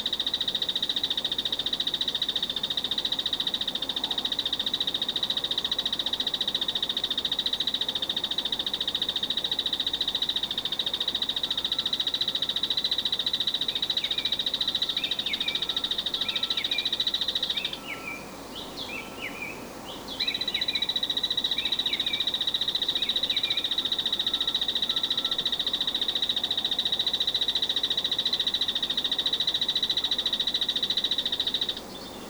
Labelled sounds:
Trilling Tapaculo (Scytalopus parvirostris)
- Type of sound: song